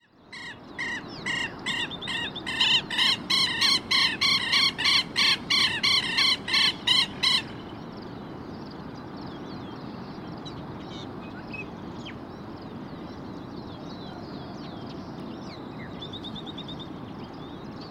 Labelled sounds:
Southern Lapwing (Vanellus chilensis)
- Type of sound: call
- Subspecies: chilensis
- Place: Humedal de Mantagua, Valparaíso, Chile
- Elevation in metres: 10
- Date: 2023-10-09 06:55